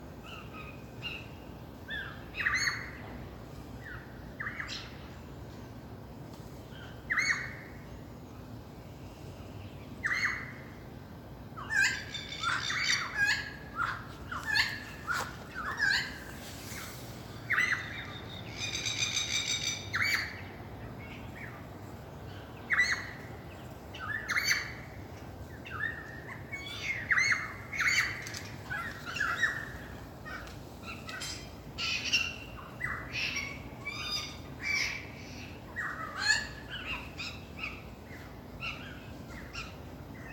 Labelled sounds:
Helmeted Friarbird (Philemon buceroides)
- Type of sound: call
- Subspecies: gordoni
- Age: adult
- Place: Charles Darwin University, Darwin Municipality, Northern Territory, Australia
- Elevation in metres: 10
- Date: 2021-09-23 07:52